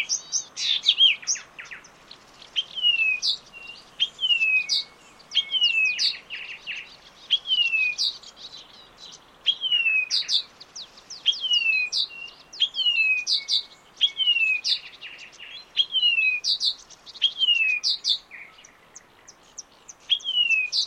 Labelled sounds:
Blyth's Reed Warbler (Acrocephalus dumetorum)
- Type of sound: song